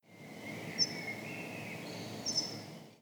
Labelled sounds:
Dunnock (Prunella modularis)
- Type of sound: flight call
- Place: Cordes-sur-Ciel, Tarn, Occitanie, France
- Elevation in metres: 280
- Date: 2021-03-08 06:40
- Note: High-pass filtered (250Hz, 6dB). d100 + pro mini parabolic